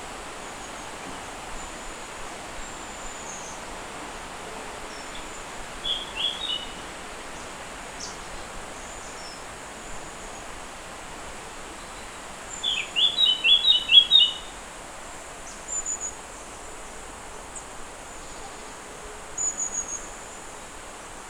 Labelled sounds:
Eurasian Blackcap (Sylvia atricapilla)
- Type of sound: song